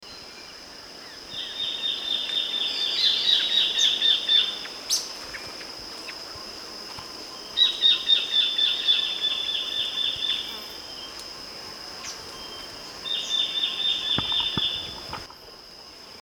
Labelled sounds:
Black-collared Apalis (Oreolais pulcher)
- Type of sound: song
- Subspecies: pulcher
- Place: Zimmerman Plot, Kakamega Forest, Kenya
- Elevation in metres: 1600
- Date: 2017-03-29 17:00